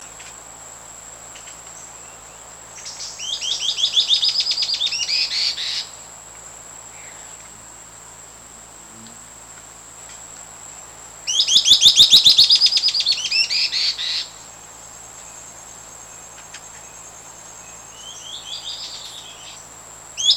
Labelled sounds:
White-cheeked Antbird (Gymnopithys leucaspis)
- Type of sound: song
- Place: La Selva lodge, Napo, Ecuador
- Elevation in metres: 200
- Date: 1992-12-25
- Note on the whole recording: ID certainty 100%. (Archiv. tape 35 side B track 28 seq. A)